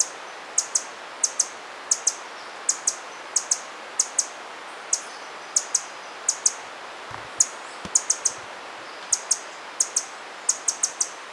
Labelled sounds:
Brown Inca (Coeligena wilsoni)